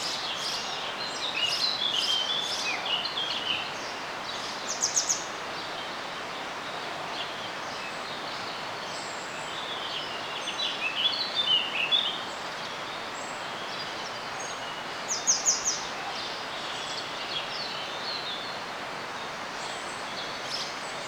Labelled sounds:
Grey Wagtail (Motacilla cinerea)
- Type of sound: song